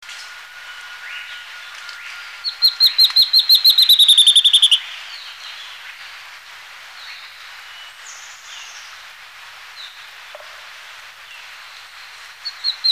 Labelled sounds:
Rufous-faced Antbird (Myrmelastes rufifacies)
- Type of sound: song
- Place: Floresta Nacional de Carajás, PA, Brazil
- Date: 2009-08-17
- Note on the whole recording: Águas Claras